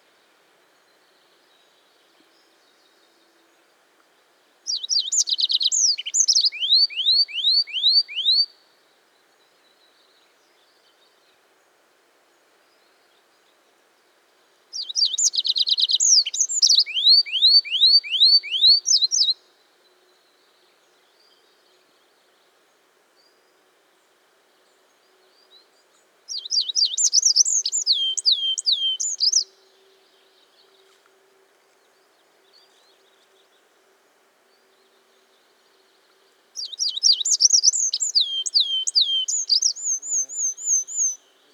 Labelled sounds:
Olive-backed Pipit (Anthus hodgsoni)
- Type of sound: song